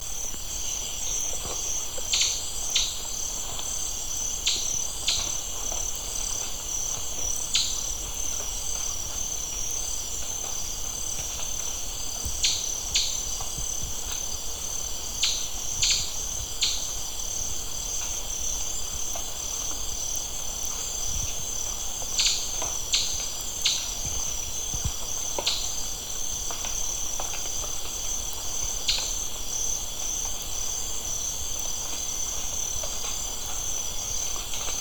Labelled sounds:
Fiery Topaz (Topaza pyra)
- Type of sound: song
- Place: Cucuy road north of Sao Gabriel da Cachoeira, Amazonas, Brazil
- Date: 2006-07-24 17:00
- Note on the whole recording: ID certainty 100%. (Archiv. tape 394 side A track 21 seq. C)